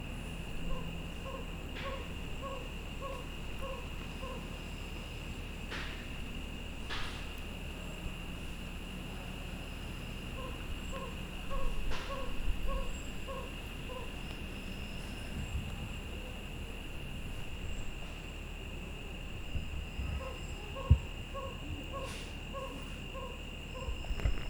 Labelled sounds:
Torotoroka Scops Owl (Otus madagascariensis)
- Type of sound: song
- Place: Ankarafantsika National Park, Boeny, Mahajanga Province, Madagascar
- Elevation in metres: 100
- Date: 2018-10-09 19:55